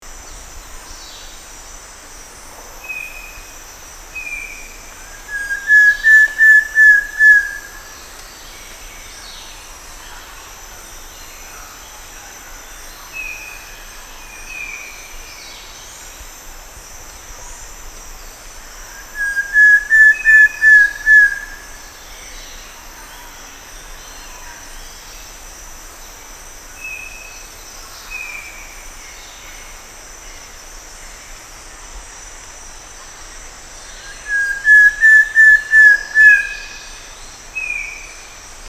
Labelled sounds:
Streak-chested Antpitta (Hylopezus perspicillatus)
- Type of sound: song
- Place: Puntarenas, Costa Rica
- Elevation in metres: 30
- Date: 2014-07-25 07:30